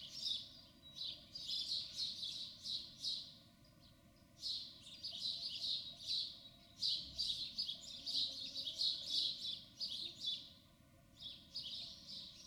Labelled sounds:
House Sparrow (Passer domesticus)